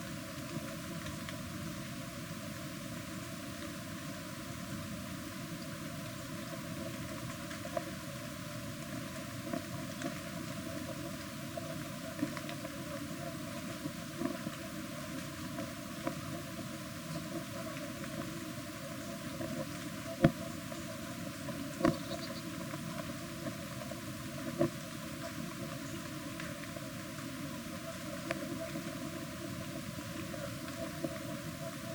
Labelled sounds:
Common Blackbird (Turdus merula)